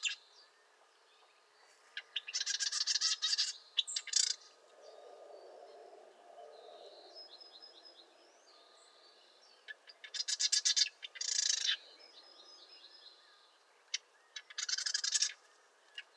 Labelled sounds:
Marsh Wren (Cistothorus palustris)
- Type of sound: song